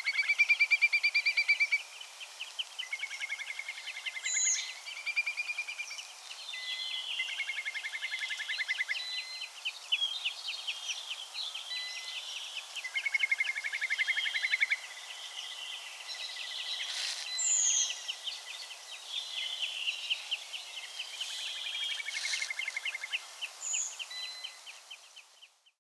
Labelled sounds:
Eurasian Whimbrel (Numenius phaeopus)
- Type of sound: song